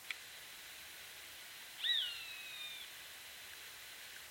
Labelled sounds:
Roadside Hawk (Rupornis magnirostris)
- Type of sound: call
- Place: Santo Antônio do Leverger, Mato Grosso, Brazil
- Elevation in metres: 150
- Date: 2012-07-18 08:30
- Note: Just to put one more spot in the map